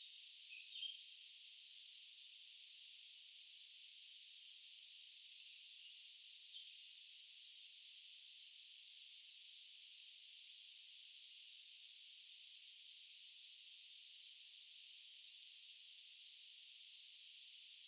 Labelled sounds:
European Robin (Erithacus rubecula)
- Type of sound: call